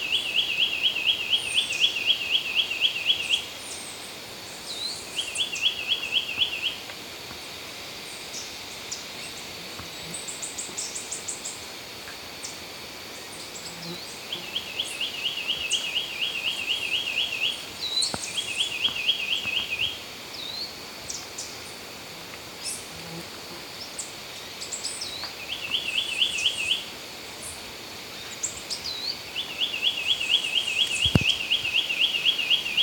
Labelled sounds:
Olivaceous Greenlet (Hylophilus olivaceus)
- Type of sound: song